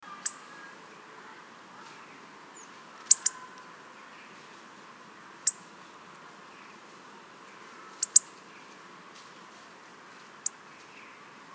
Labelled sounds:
Hawfinch (Coccothraustes coccothraustes)
- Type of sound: call
- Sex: male
- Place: Warszawa (near Warsaw), Warszawa, Masovian Voivodeship, Poland
- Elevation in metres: 80
- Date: 2013-11-03 14:50
- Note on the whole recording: Bird was calling in the "free time" among feeding on nearby beech cupules